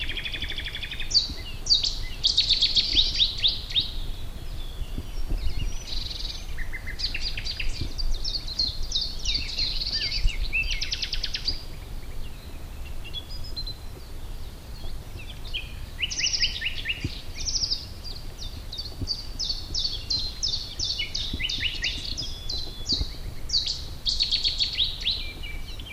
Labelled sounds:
Cetti's Warbler (Cettia cetti)
- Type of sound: song
- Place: Biscarrosse, Landes, Aquitaine, France
- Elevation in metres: 20
- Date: 2015-04-13 11:00
- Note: Song coming from the thick vegetation along a canal between two lakes. Very common species in this area. The Cetti's Warbler can be heard at the beginning and at the end of this recording